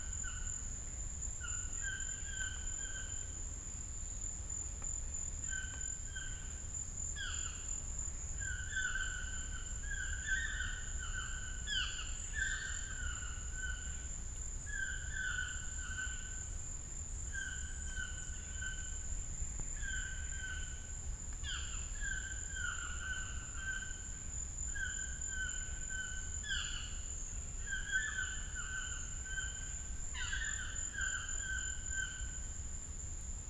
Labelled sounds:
Yellow-throated Toucan (Ramphastos ambiguus)
- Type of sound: song